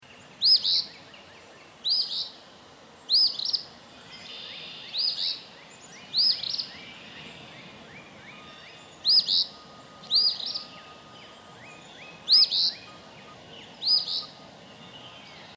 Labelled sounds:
Eastern Phoebe (Sayornis phoebe)
- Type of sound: song
- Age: adult
- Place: Beaver Brook Great Meadow, Hollis, Hillsborough County, New Hampshire, United States
- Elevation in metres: 60
- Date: 2020-04-25 10:00